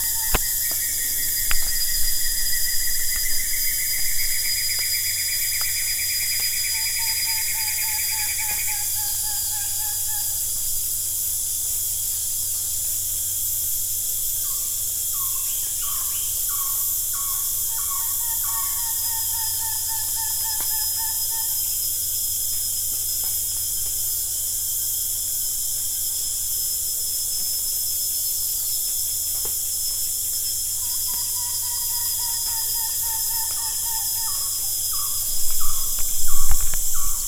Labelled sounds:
Diard's Trogon (Harpactes diardii)
- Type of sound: call
- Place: Jalan Mungkom, Brunei
- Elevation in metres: 20
- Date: 2019-03-27 09:00